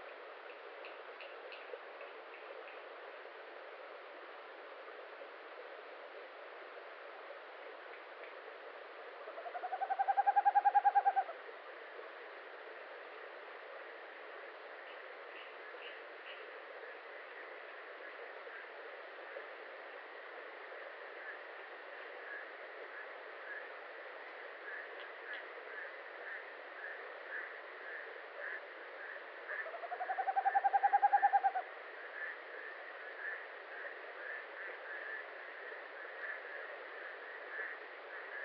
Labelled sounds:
'Santa Marta' Screech-Owl (Megascops sp)
- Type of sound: song